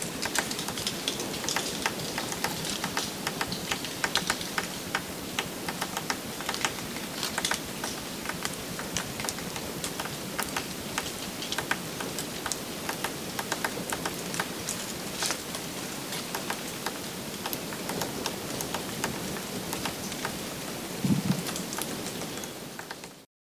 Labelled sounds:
Ecuadorian Piculet (Picumnus sclateri)
- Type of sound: drumming